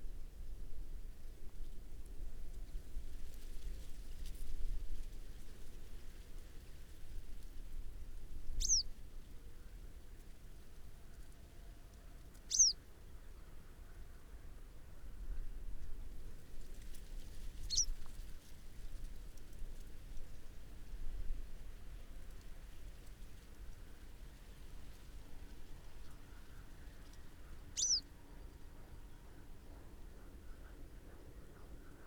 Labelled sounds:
Western Yellow Wagtail (Motacilla flava)